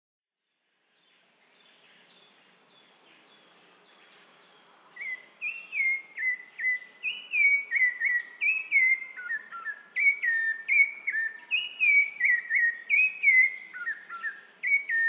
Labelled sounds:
Rufous-bellied Thrush (Turdus rufiventris)
- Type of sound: song
- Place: Fazenda montes claros, Sao Jose dos Campos, state of Sao Paulo, Brazil
- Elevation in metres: 700
- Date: 2014-01-04 09:00